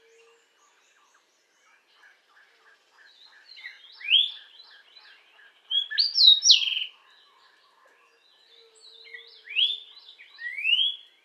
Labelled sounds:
Happy Wren (Pheugopedius felix)
- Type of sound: song